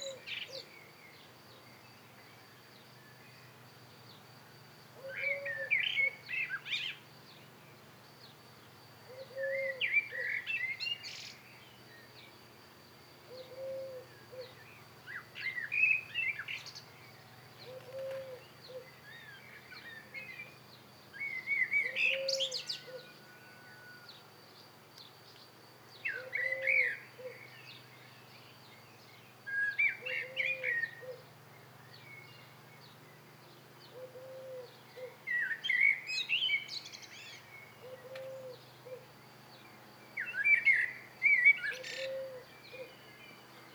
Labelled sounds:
Common Blackbird (Turdus merula)
- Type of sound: song